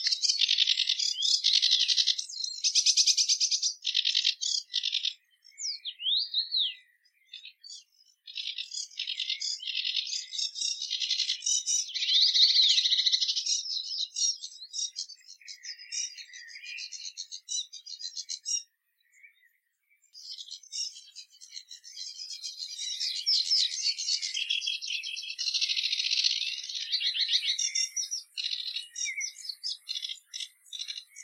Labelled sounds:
Sedge Warbler (Acrocephalus schoenobaenus)
- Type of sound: song
- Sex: male
- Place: Tollsträsket, Kirkkonummi, Uusimaa, Finland
- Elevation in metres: 0
- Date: 2015-05-23 05:04